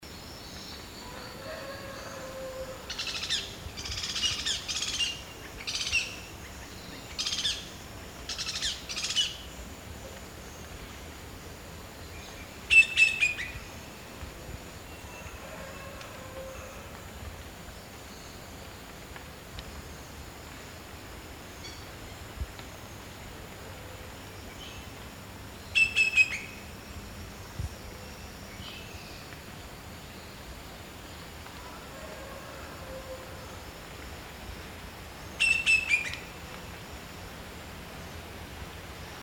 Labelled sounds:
Cinnamon Woodpecker (Celeus loricatus)
- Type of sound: call, song
- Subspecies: loricatus
- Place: Pichincha: Río Guaycuyacu, Ecuador
- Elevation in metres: 510
- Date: 2015-02-15 09:11
- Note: Orchard in wet forest